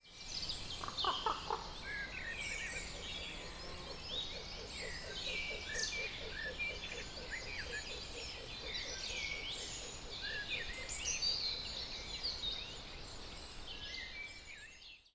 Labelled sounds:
Northern Raven (Corvus corax)
- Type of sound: song
- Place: Yarner Wood, Dartmoor, Devon, United Kingdom
- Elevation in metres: 220
- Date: 2015-04-15 08:30